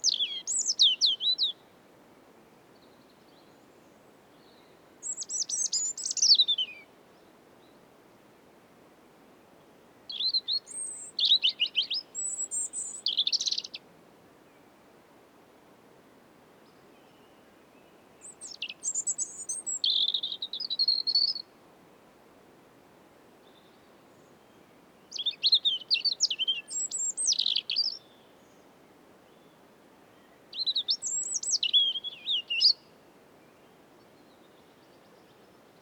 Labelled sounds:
European Robin (Erithacus rubecula)
- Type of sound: song